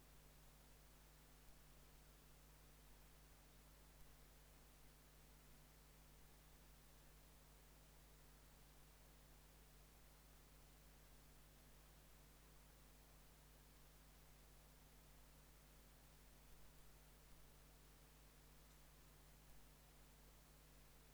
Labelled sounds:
Dancona's Marbled Bush-cricket (Eupholidoptera danconai)
- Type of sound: calling song
- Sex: male
- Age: adult
- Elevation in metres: 1700
- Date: 2017-08-02
- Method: studio recording
- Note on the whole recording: original filename: Eupholidoperadanconai2017_01.wav, in Droso-Röhrchen